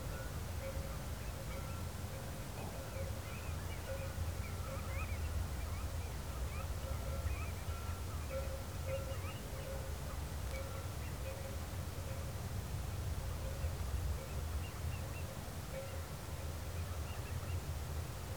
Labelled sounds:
Red Knot (Calidris canutus)
- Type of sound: nocturnal flight call
- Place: Lasseubetat, Pyrénées-Atlantiques, Nouvelle-Aquitaine, France
- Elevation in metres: 300
- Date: 2021-08-03 3:30